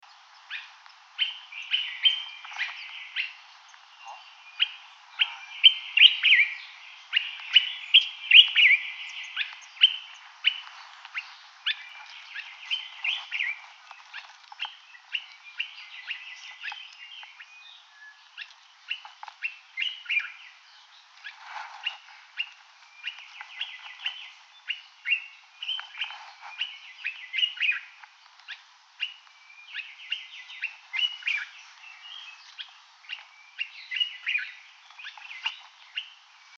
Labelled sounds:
Dark-capped Bulbul (Pycnonotus tricolor)
- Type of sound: call
- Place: Gwassi Hills, Kenya
- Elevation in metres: 2100
- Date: 2012-02-23 09:30